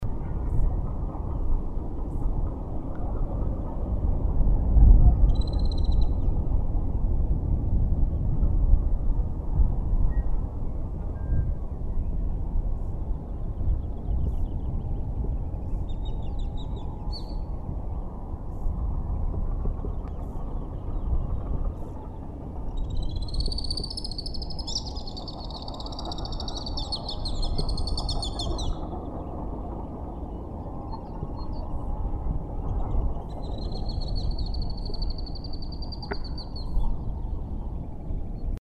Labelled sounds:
Alpine Swift (Tachymarptis melba)
- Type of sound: flight call
- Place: Sant'Ambrogio di Valpolicella, Verona, Veneto, Italy
- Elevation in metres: 480
- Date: 2015-05-07 11:30
- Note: Birds in flight in the area of Adige's river valley beginning. Vegetation type: landscape with rocks and small trees of Fraxinus ornus, lot of flowers of dry meadows with abundance of insects